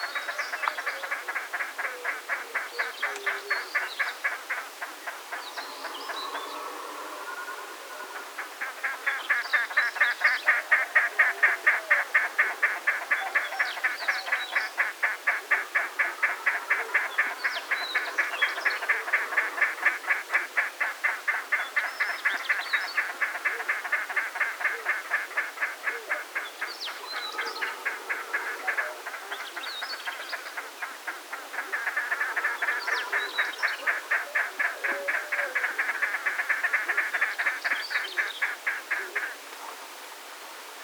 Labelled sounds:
African Snipe (Gallinago nigripennis)
- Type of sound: call
- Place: Klerksdorp, Southern DC, North West, South Africa
- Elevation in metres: 1500
- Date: 2019-09-01 06:00
- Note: Males were making drumming flight sound